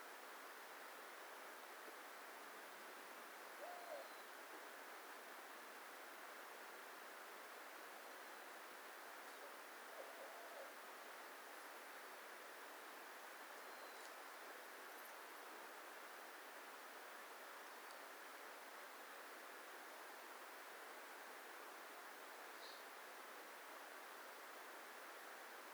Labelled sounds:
Tawny Owl (Strix aluco)
- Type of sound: song